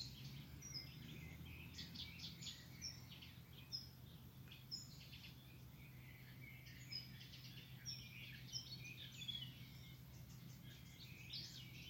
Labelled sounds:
Blyth's Reed Warbler (Acrocephalus dumetorum)
- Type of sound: song